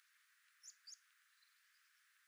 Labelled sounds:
Meadow Pipit (Anthus pratensis)
- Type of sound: call
- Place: Seeweg (near Heidesee), Brandenburg, Germany
- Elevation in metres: 30
- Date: 2020-12-24 09:31